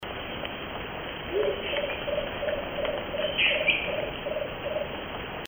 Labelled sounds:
Lemon-throated Barbet (Eubucco richardsoni)
- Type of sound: song
- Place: Bosque Chorro La Campana - Solano, Caqueta, Colombia
- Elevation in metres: 120
- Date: 2022-02-16 06:30